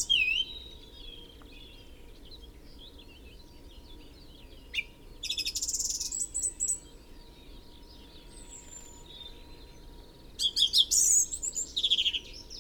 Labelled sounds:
Song Thrush (Turdus philomelos)
- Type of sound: song